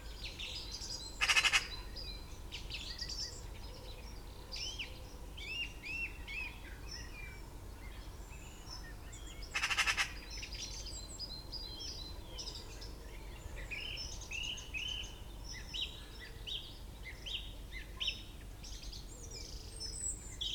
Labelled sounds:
Eurasian Magpie (Pica pica)
- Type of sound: call
- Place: Ryedale District (near Helperthorpe), North Yorkshire, England, United Kingdom
- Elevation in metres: 90
- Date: 2018-02-17 07:05
- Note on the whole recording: Magpie call soundscape ... not filtered ... open lavalier mics clipped to hedgerow ... background noise